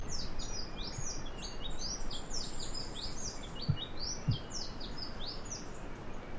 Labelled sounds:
Spectacled Whitestart (Myioborus melanocephalus)
- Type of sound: song
- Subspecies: ruficoronatus
- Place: Reserva Tapichalaca, Sendero Jocotoco (stakeout), Zamora Chinchipe, Ecuador
- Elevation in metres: 2600
- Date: 2020-02-06 08:00